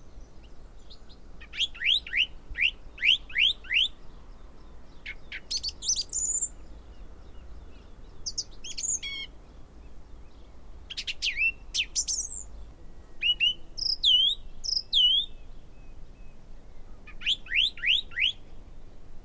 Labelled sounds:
Song Thrush (Turdus philomelos)
- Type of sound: song